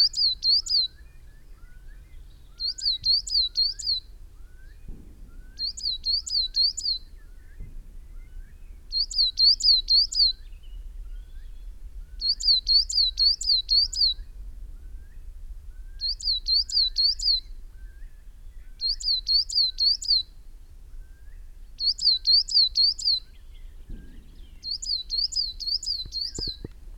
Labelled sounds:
Coal Tit (Periparus ater)
- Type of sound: song